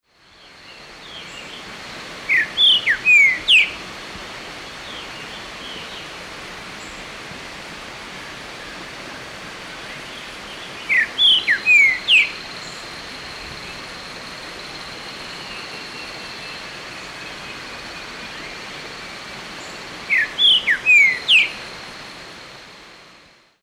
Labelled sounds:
Streaked Saltator (Saltator striatipectus)
- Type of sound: song
- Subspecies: flavidicollis
- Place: Loja: near Catacocha, Ecuador
- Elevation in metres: 1500